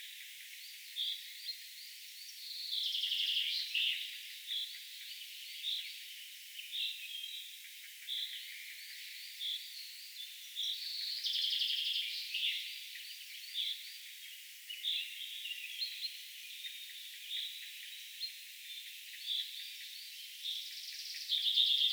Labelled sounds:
Common Chaffinch (Fringilla coelebs)